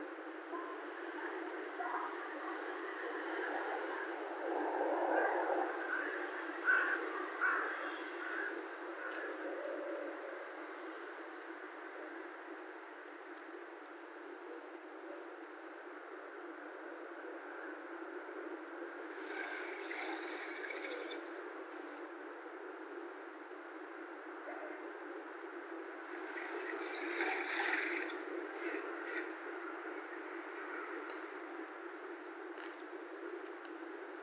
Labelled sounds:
Long-tailed Tit (Aegithalos caudatus)
- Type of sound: alarm call